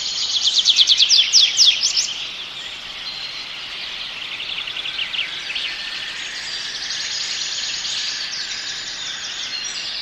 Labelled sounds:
Wood Warbler (Phylloscopus sibilatrix)